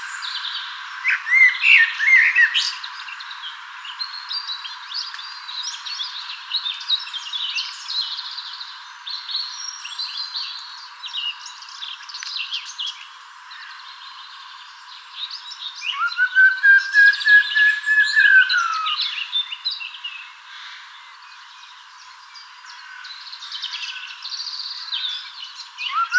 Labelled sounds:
Common Blackbird (Turdus merula)
- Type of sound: song
- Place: Barnwell Road, Cambridge, Cambridgeshire, England, United Kingdom
- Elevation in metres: 10
- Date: 2016-04-24 06:50
- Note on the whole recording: Traffic noise filtered out (800hz); some distortion. Bird singing from high in dense wooded belt between a road and the open, grassy common. The unusual phrases occur at around 00:15, 00:25 and 00:40. Possibly an unusual blackbird, though the notes are rather low and pure in pitch. If so, presumably the one singing before and after these odd phrases